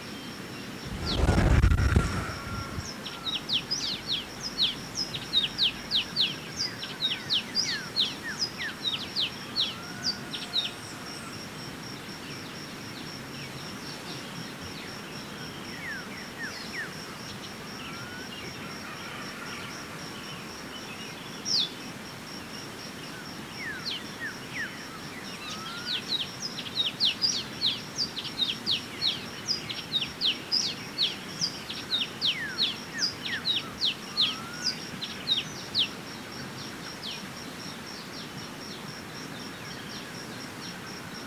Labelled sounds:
Chestnut-bellied Seedeater (Sporophila castaneiventris)